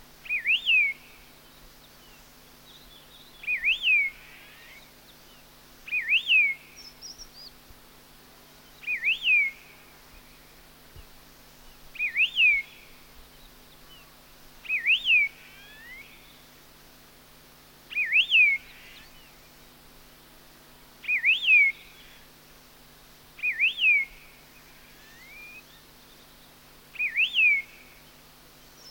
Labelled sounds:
Chestnut-crowned Laughingthrush (Trochalopteron erythrocephalum)
- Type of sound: song